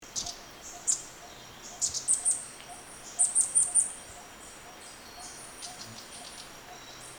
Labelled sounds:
Bicolored Flowerpecker (Dicaeum bicolor)
- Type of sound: call
- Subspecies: bicolor
- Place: Mindanao; Zamboanga, Cabo Negro, Philippines
- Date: 2009-12-09
- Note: Previously published on AVoCet as AV8133. Certainty: slightly less than 100%. ID determined by: possibly this species, according to narration; matches AV 8132 well; no similar reference material found. GPS: estimate